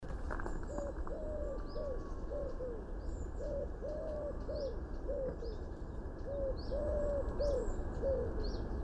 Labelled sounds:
Common Wood Pigeon (Columba palumbus)
- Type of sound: song
- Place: Meadow Nannhofen, Oberbayern, Bayern, Germany
- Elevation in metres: 550
- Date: 2017-08-31 09:30
- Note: Editing: Some amplification. Equipment: Olympus WS-822 digital recorder with Wildtronics Mono amplified parabolic microphone